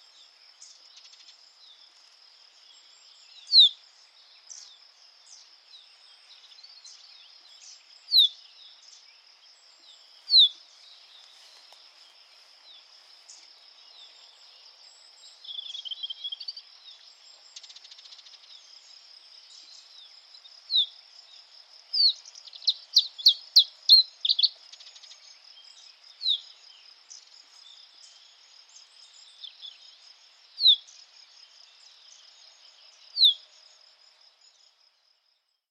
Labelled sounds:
Iberian Chiffchaff (Phylloscopus ibericus)
- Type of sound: call